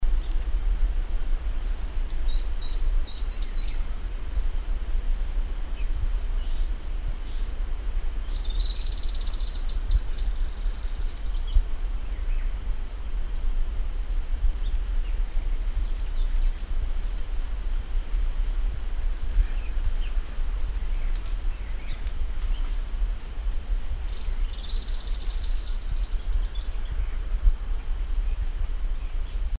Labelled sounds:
Plain Xenops (Xenops minutus)
- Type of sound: song
- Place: Timóteo, Timóteo, Minas Gerais, Brazil
- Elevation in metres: 260
- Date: 2015-09-19 10:00